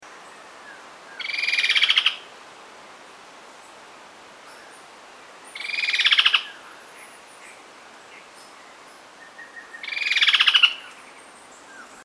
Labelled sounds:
Buff-throated Foliage-gleaner (Automolus ochrolaemus)
- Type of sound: song
- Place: San Gerardo Biological Station, Guanacaste, Costa Rica
- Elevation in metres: 1200
- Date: 2019-02-08